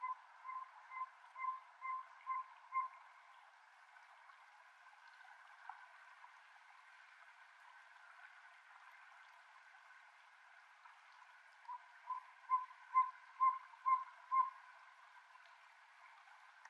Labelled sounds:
Mountain Pygmy Owl (Glaucidium gnoma)
- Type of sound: song